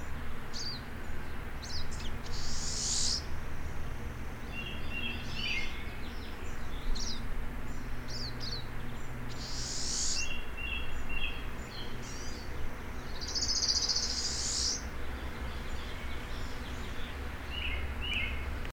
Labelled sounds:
Pine Siskin (Spinus pinus)
- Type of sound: song